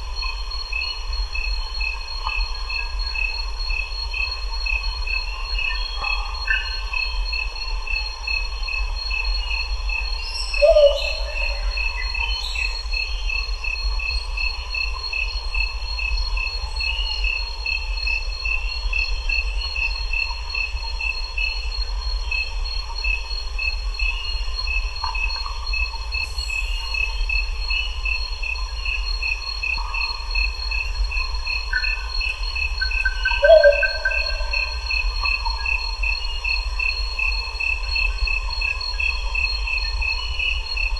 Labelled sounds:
Serendib Scops Owl (Otus thilohoffmanni)
- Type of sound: call